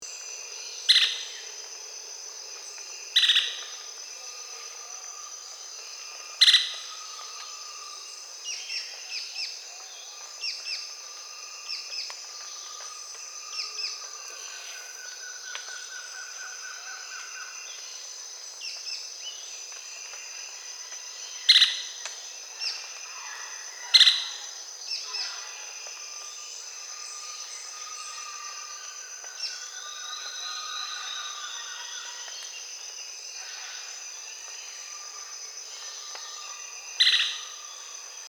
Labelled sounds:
Bright-rumped Attila (Attila spadiceus)
- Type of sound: call
- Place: Pipeline Road, Colon, Panama
- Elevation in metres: 50
- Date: 2009-03-19 07:20